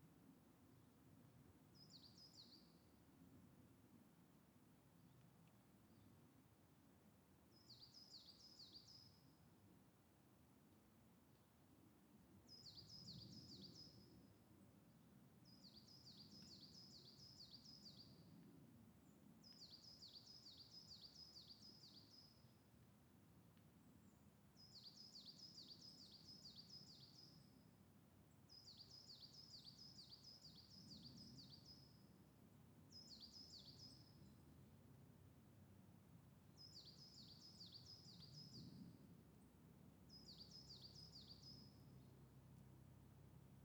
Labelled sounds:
Coal Tit (Periparus ater)
- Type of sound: song